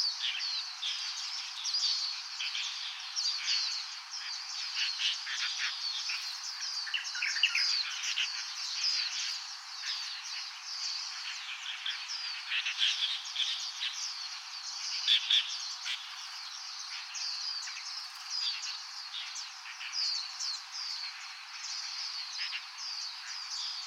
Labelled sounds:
Light-vented Bulbul (Pycnonotus sinensis)